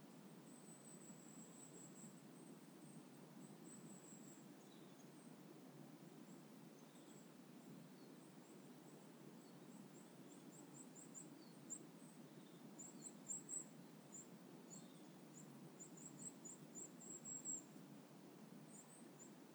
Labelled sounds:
Goldcrest (Regulus regulus)
- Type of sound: call